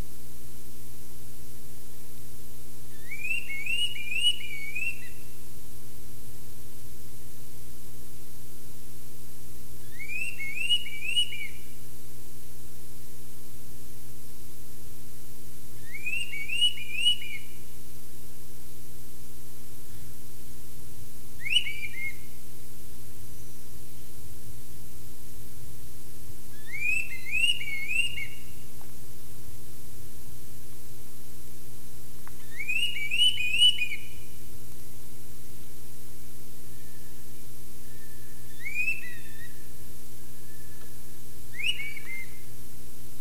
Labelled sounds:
Bright-rumped Attila (Attila spadiceus)